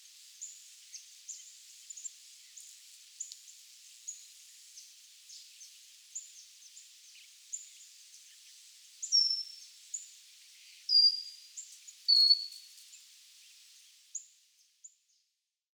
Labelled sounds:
Pygmy Cupwing (Pnoepyga pusilla)
- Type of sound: song